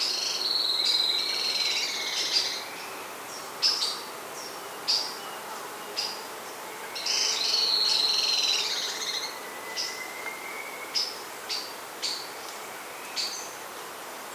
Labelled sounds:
Rufous-breasted Leaftosser (Sclerurus scansor)